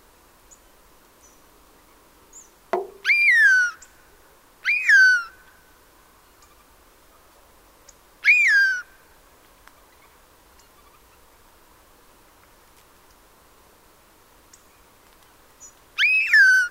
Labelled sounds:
Eurasian Jay (Garrulus glandarius)
- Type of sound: call